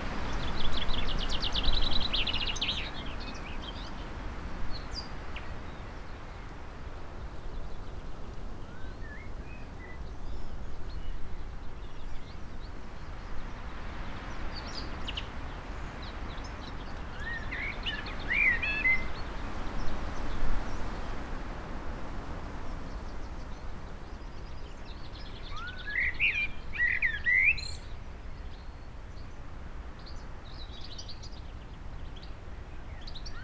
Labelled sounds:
Common Blackbird (Turdus merula)